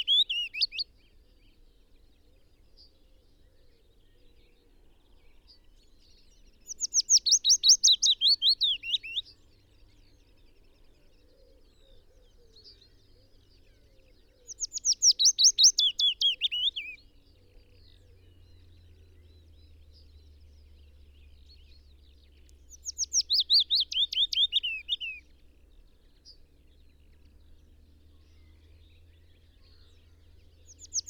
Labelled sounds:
Willow Warbler (Phylloscopus trochilus)
- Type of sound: song